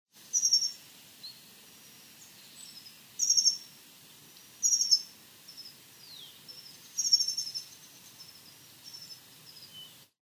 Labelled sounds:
Dunnock (Prunella modularis)
- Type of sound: call
- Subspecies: modularis
- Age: adult
- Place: Warszawa, Wisła przy ul. Odkryta, Poland
- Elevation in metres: 80
- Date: 2020-10-10 10:00